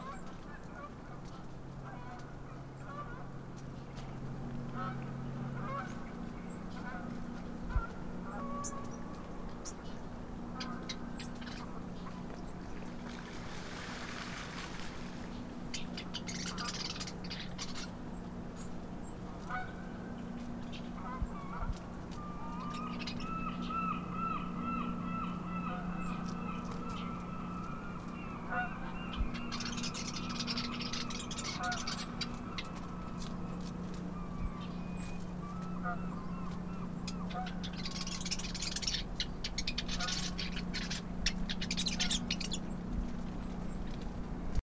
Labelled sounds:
Marsh Wren (Cistothorus palustris)
- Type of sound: juvenile male Recorded on a Marantz PMD661 recorder using a Sennheiser ME66 microphone. playback-used:no